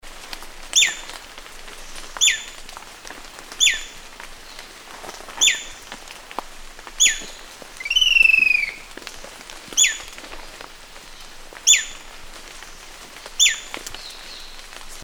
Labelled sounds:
Russet-winged Spadebill (Platyrinchus leucoryphus)
- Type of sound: chamado e canto
- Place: PE Intervales, Ribeirao Grande, São Paulo, Brazil
- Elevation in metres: 950
- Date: 2016-05-18 09:40
- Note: remarks:Fotografia do indíviduo gravado; habitat:Mata Atlântica - altitude; recorder:Sony PCM-M10; microphone:Sennheiser ME-066; volume setting:5.; weather:Neblina